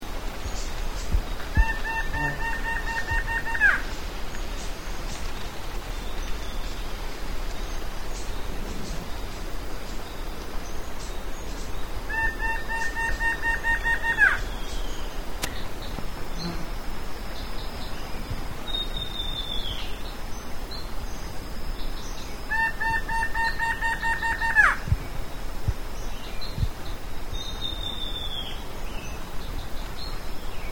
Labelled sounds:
Plain-winged Antshrike (Thamnophilus schistaceus)
- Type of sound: song
- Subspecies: schistaceus
- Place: Old rd Cochabamba - V. Tunari, Camp 5; Carrasco NP, Cochabamba, Bolivia
- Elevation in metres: 700
- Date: 1996-09-07 10:20